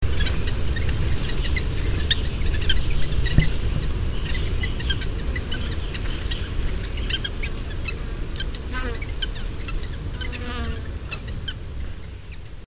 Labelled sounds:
White-naped Yuhina (Yuhina bakeri)
- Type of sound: call
- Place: Buxa Tiger Reserve, West Bengal, India
- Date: 2006-02-08